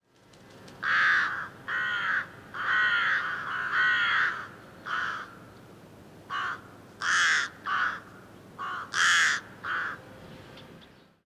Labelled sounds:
Rook (Corvus frugilegus)
- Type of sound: call
- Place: Kallaste, Peipsiääre Parish, Tartu maakond, Estonia
- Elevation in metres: 40
- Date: 2022-09-26 07:00